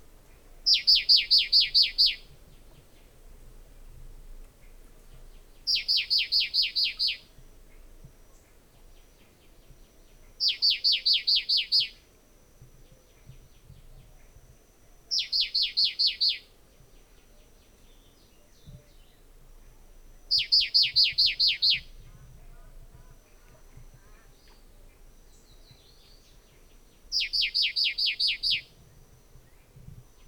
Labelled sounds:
Mangrove Vireo (Vireo pallens)
- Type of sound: call